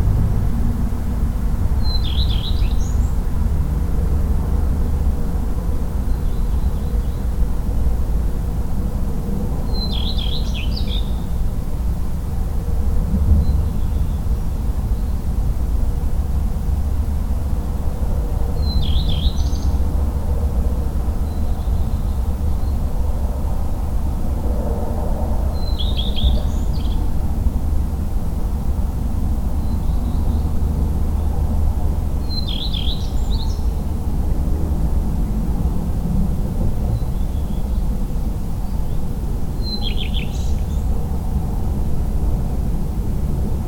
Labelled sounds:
Common Redstart (Phoenicurus phoenicurus)
- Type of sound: song